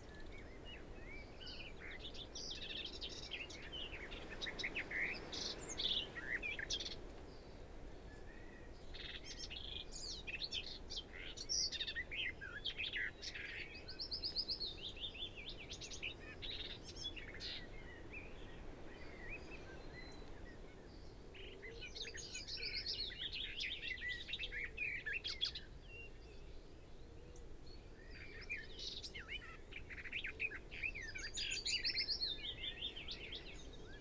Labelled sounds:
Garden Warbler (Sylvia borin)
- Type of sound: song